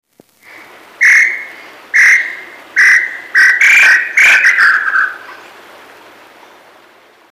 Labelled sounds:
Tataupa Tinamou (Crypturellus tataupa)
- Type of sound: song
- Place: Chapada dos Guimarães, Mato Grosso state, Brazil
- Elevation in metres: 700
- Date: 2012-08-01 17:30